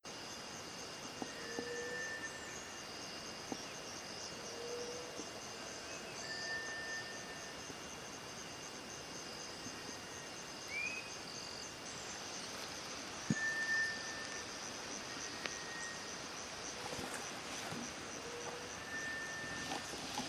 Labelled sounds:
Cinereous Tinamou (Crypturellus cinereus)
- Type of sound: song
- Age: adult
- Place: Trilha Mata da Lagoa - Carajás, Parauapebas-PA, Pará, Brazil
- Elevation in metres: 700
- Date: 2023-09-11 9:29
- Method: in the hand